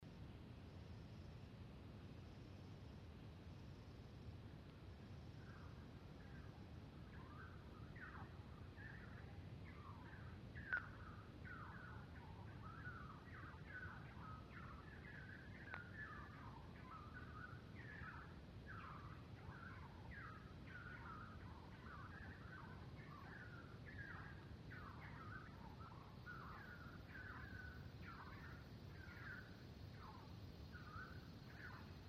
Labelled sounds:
Dusky Friarbird (Philemon fuscicapillus)
- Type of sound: song
- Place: Morotai, c km3 north of Sidowa, North Maluku, Indonesia
- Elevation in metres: 170
- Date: 2014-09-07 09:26